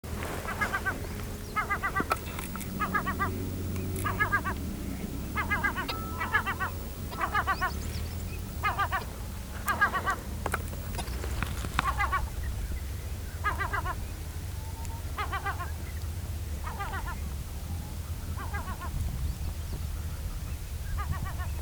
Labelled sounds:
Vega Gull (Larus vegae)
- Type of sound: flight call
- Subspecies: mongolicus
- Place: Khasanskiy rayon, Primorskiy kray, Russian Federation
- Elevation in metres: 0
- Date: 2015-05-07 06:00